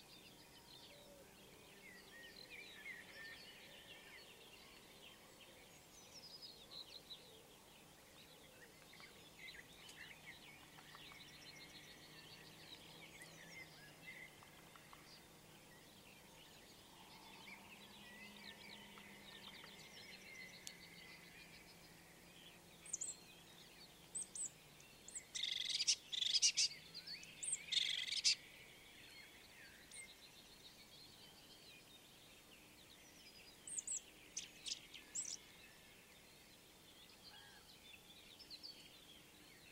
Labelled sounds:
Red-backed Shrike (Lanius collurio)